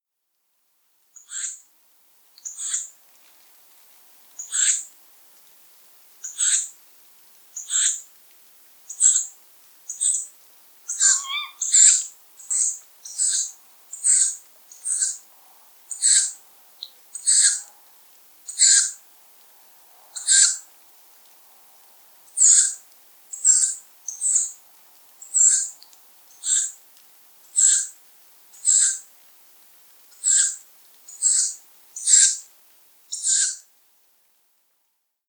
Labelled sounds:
Tawny Owl (Strix aluco)
- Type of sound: begging call, call
- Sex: female, uncertain
- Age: adult, juvenile
- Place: Uffelte, Westerveld, Drenthe, Netherlands
- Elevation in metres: 10
- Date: 2021-05-29 01:51